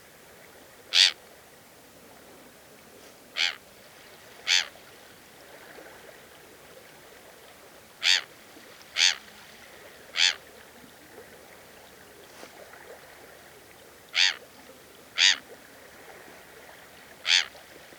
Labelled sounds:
Black-headed Gull (Chroicocephalus ridibundus)
- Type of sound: call